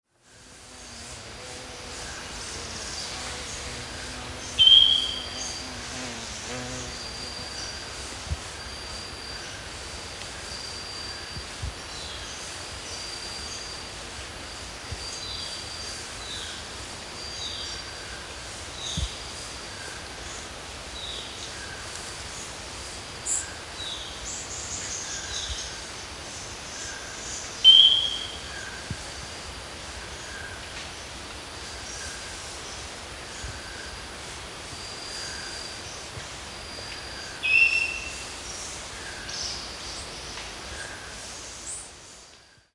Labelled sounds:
Grey-tailed Piha (Snowornis subalaris)
- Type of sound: call
- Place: Morona-Santiago: w-slope Cord. de Cutucú, Ecuador
- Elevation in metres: 1350
- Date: 2002-08-20 08:54